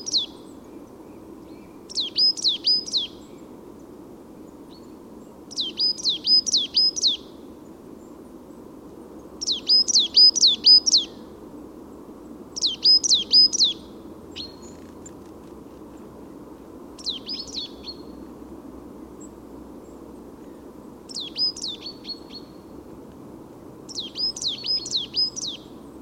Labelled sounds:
Coal Tit (Periparus ater)
- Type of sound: song